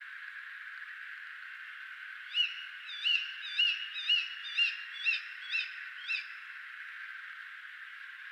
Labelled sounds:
Tawny Owl (Strix aluco)
- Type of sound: call
- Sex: female
- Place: Siebentischwald, Augsburg, Bavarian Swabia, Bavaria, Germany
- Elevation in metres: 500
- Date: 2014-11-04 06:30
- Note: frightened by a very loud machine -- in mixed forest at the edge of a large non-aggriculturaly-used-meadow --- sound was trapped